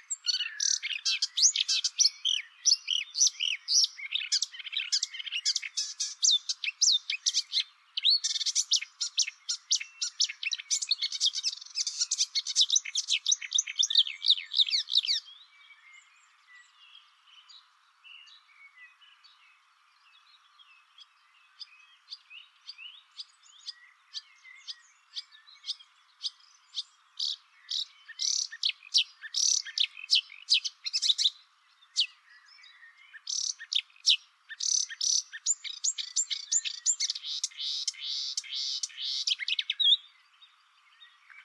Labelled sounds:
Marsh Warbler (Acrocephalus palustris)
- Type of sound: song